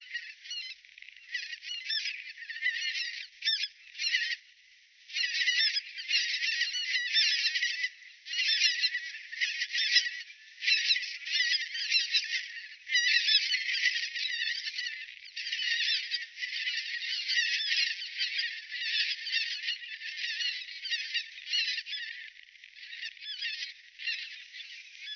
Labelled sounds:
Greater White-fronted Goose (Anser albifrons)
- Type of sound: flight call
- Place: Westbroek, De Bilt, Utrecht, Netherlands
- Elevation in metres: 0
- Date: 2014-12-30 14:28